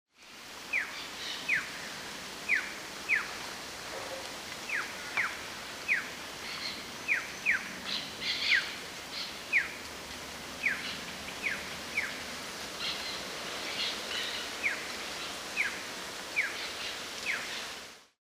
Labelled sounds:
Black-chested Jay (Cyanocorax affinis)